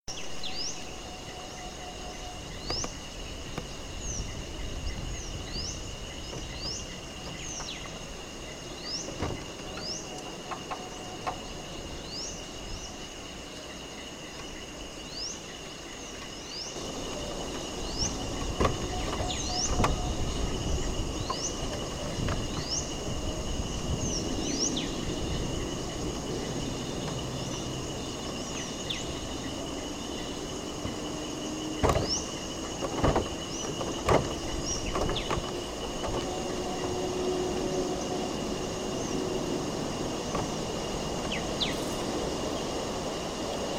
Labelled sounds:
Little Green Sunbird (Anthreptes seimundi)
- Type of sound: call
- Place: Kakum National Park (near Odumase Abrafo), Twifo, Central, Ghana
- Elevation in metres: 150
- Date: 2018-03-20 08:30
- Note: The Golden Greenbul gives about 6 calls here interspersed with the Little Green Sunbird, with one right at the start and a louder one near the end, and the sunbird throughout